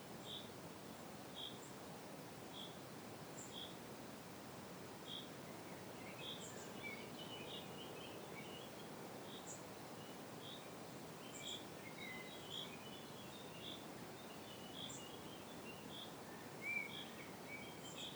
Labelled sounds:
Spotted Flycatcher (Muscicapa striata)